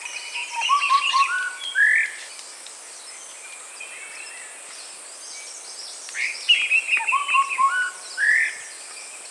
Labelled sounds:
White-browed Scimitar Babbler (Pomatorhinus schisticeps)
- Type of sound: call
- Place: Pong Nam Ron, Fang District, Chiang Mai, Thailand
- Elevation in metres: 1600
- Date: 2014-02-26 08:30